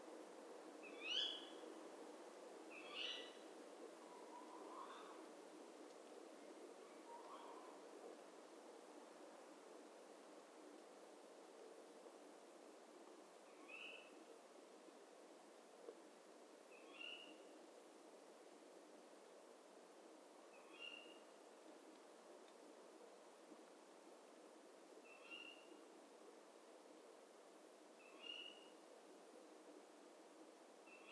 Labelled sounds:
Tawny Owl (Strix aluco)
- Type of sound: call
- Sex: female, uncertain
- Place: Bobingen / Schwettinger -in Bayern, Germany
- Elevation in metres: 516
- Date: 2018-09-16